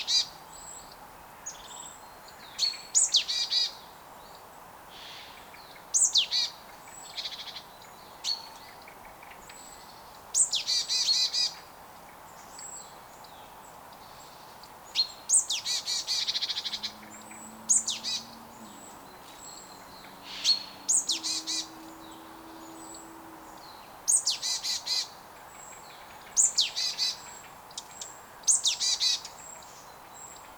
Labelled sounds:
Marsh Tit (Poecile palustris)
- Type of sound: call